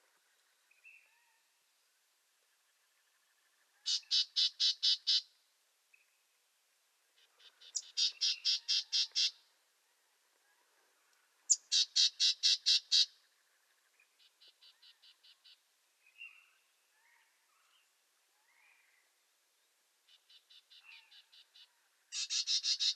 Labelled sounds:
Black-tailed Gnatcatcher (Polioptila melanura)